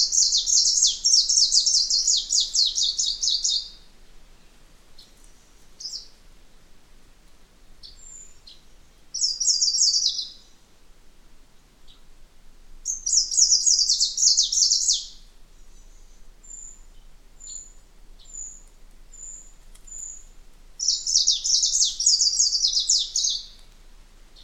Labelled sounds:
Greenish Warbler (Phylloscopus trochiloides)
- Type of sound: song